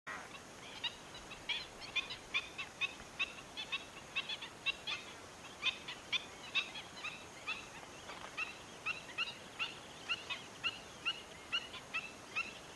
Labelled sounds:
Black-winged Stilt (Himantopus himantopus)
- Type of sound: call
- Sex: female, male
- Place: brazo del este, sevilla, andalucía, Spain
- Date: 2015-05-12
- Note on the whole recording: Cortejo de varias parejas. El lugar consiste en una serie de plantaciones de arroz, canales de irrigación para éstas cubiertos de vegetación, praderas de almajo y eriales. En aquel momento los canales de riego aún no tenían agua porque no se había plantado aún el arroz, y a causa de la escasez de lluvias primaverales a penas había unos charcones de agua